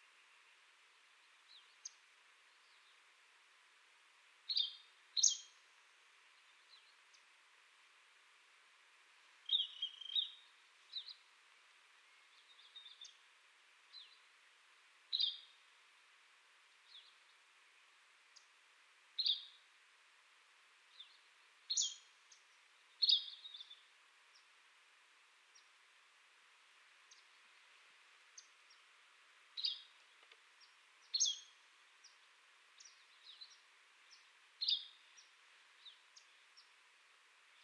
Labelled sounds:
Buff-breasted Flycatcher (Empidonax fulvifrons)